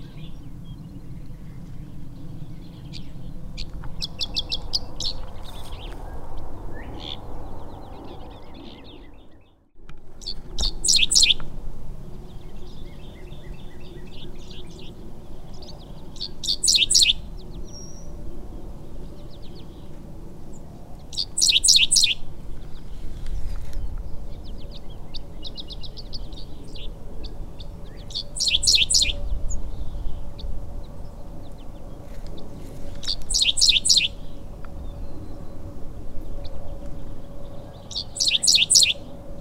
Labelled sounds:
Dickcissel (Spiza americana)
- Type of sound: song